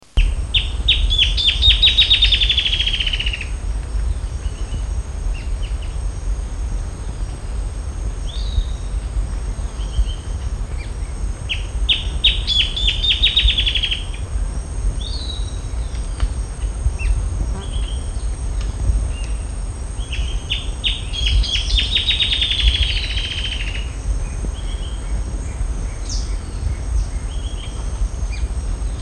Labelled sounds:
Striated Antbird (Drymophila devillei)
- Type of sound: song
- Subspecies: subochracea
- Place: Mato Grosso; Rio Teles Peres, near Rio Cristalino, Brazil
- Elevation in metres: 240
- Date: 1996-11-12 07:00